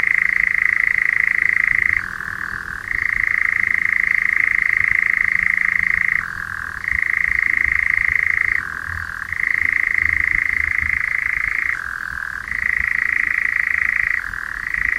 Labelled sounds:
European Nightjar (Caprimulgus europaeus)